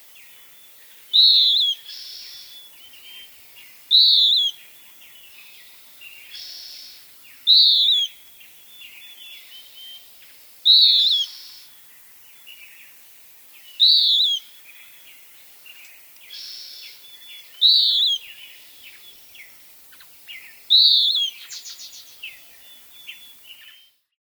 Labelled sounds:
Western Wood Pewee (Contopus sordidulus)
- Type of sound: dawn song